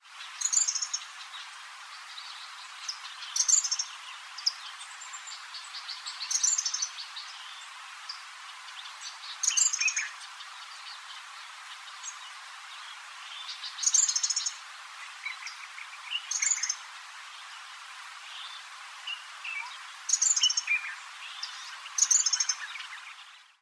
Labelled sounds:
African Dusky Flycatcher (Muscicapa adusta)
- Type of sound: call
- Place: Alexandria, Eastern Cape, South Africa
- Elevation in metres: 190
- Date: 2016-05-14 10:30